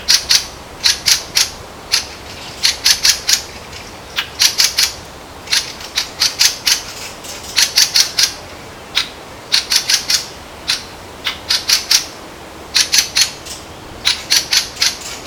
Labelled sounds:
Fieldfare (Turdus pilaris)
- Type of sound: alarm call